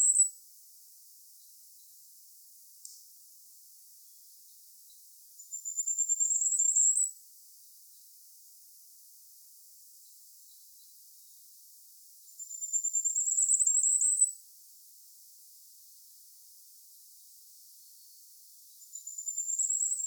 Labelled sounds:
Common Firecrest (Regulus ignicapilla)
- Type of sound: song